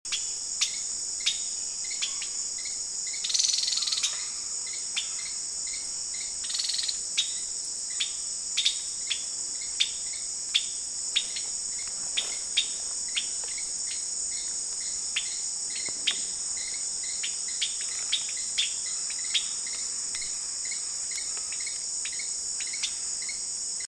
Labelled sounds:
Silvered Antbird (Sclateria naevia)
- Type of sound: call
- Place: Caño Lagunilla - Morelia, Caquetá, Colombia
- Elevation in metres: 260
- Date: 2021-04-25 13:00